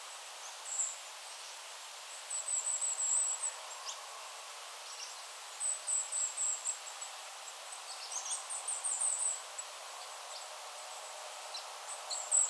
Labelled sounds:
Goldcrest (Regulus regulus)